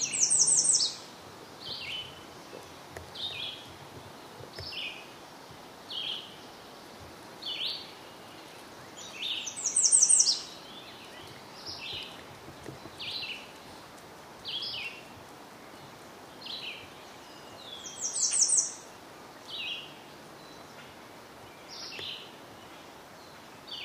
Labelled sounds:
American Redstart (Setophaga ruticilla)
- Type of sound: song